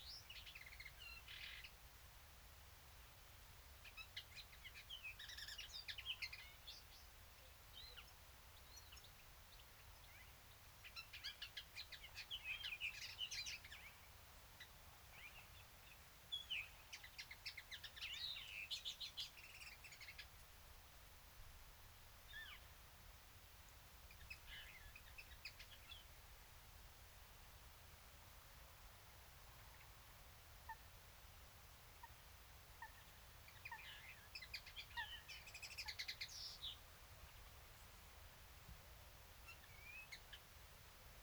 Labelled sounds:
Common Linnet (Linaria cannabina)
- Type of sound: song